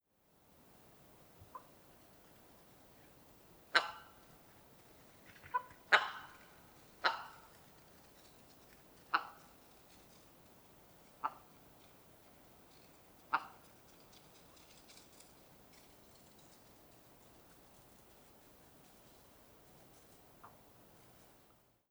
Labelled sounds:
Willow Ptarmigan (Lagopus lagopus)
- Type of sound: call
- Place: Krokträsket, Juktådalen, Sorsele, Sweden
- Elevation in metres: 500
- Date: 2019-04-11 05:00
- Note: A male walking in the snow, presumably courting a hen